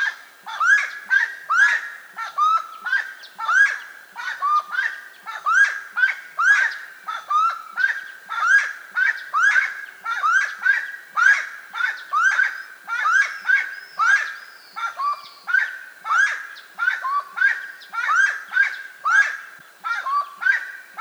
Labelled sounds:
Slaty-breasted Wood Rail (Aramides saracura)